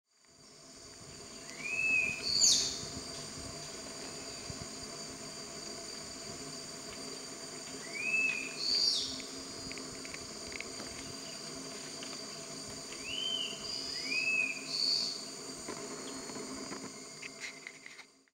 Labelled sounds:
White-necked Babbler (Stachyris leucotis)
- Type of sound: call
- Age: adult
- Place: Mersing (near Kahang), Johor, Malaysia
- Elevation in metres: 260
- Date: 2019-09-02 09:41